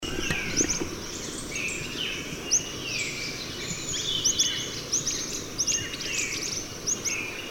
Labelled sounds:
Rosy Minivet (Pericrocotus roseus)
- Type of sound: call
- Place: Jim Corbett National Park (near Teda), Nainital, Uttarakhand, India
- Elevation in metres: 550
- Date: 2013-05-28 14:00
- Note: little flock on canopy